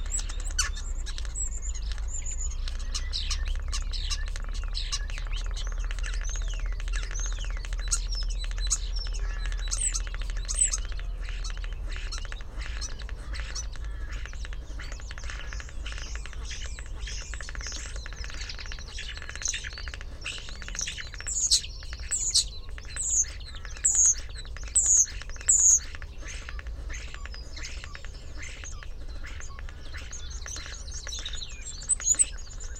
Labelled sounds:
Common Starling (Sturnus vulgaris)
- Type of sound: song